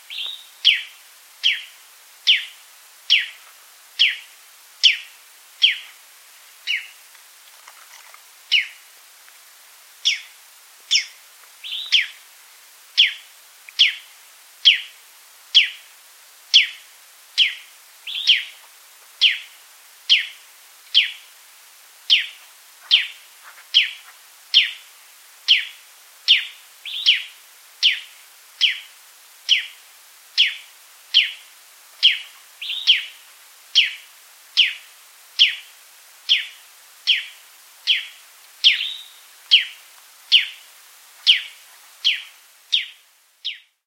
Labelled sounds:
Black-backed Puffback (Dryoscopus cubla)
- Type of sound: call